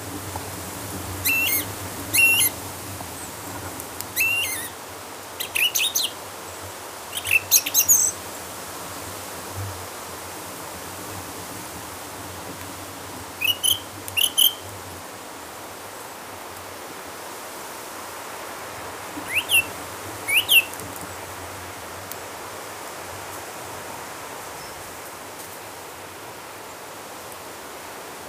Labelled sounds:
Song Thrush (Turdus philomelos)
- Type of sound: song